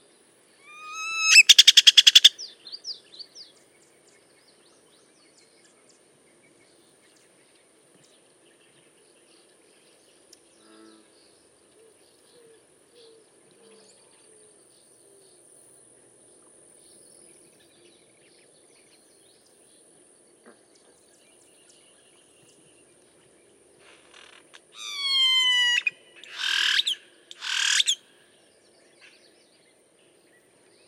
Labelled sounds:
Great-tailed Grackle (Quiscalus mexicanus)